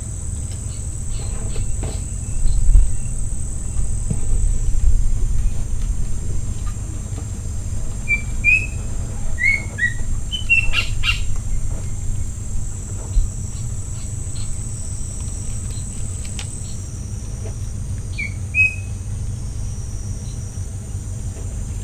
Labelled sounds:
Yellow Oriole (Icterus nigrogularis)